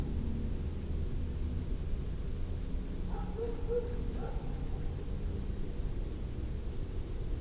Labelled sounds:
American Tree Sparrow (Spizelloides arborea)
- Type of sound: nocturnal flight call
- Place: Cavan-Monaghan (near Millbrook), Peterborough County, Ontario, Canada
- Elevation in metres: 240
- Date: 2021-12-26 23:30
- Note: Nocturnal flight call recording station